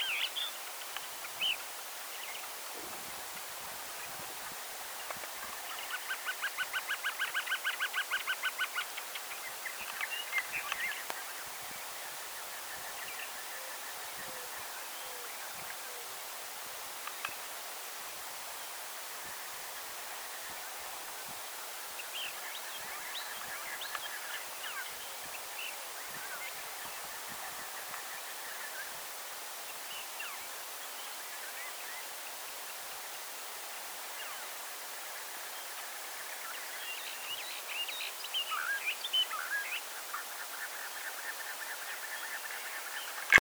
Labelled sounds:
Bendire's Thrasher (Toxostoma bendirei)
- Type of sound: song